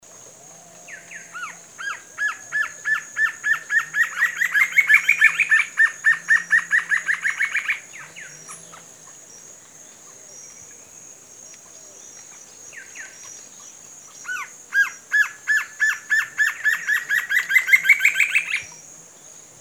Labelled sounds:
Black-crested Antshrike (Sakesphorus canadensis)
- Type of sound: song
- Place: Estrada Perdida, Parque Nacional do Viruá, Caracaraí, Roraima, Brazil
- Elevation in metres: 50
- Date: 2010-07-27 07:00